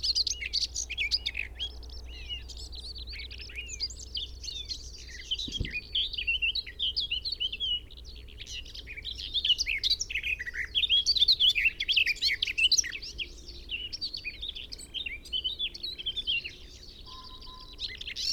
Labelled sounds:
Garden Warbler (Sylvia borin)
- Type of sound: song